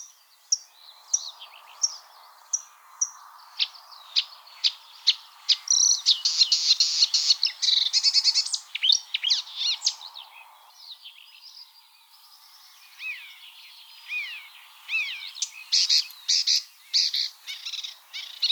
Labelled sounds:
Marsh Warbler (Acrocephalus palustris)